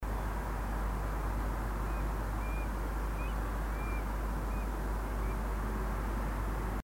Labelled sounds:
Eurasian Stone-curlew (Burhinus oedicnemus)
- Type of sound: nocturnal flight call
- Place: Barcelonès (near Barcelona), Barcelona, Catalunya, Spain
- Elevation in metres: 110
- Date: 2020-04-03 03:30